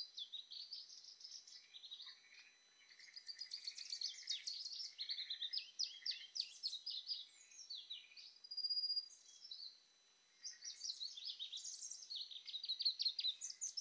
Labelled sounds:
Pallas's Leaf Warbler (Phylloscopus proregulus)
- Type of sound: song